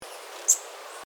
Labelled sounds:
White-throated Mountaingem (Lampornis castaneoventris)
- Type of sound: call
- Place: Sendero Los Quetzales, Chiriqui Province, Panama
- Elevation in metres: 2400
- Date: 2009-03-22 09:00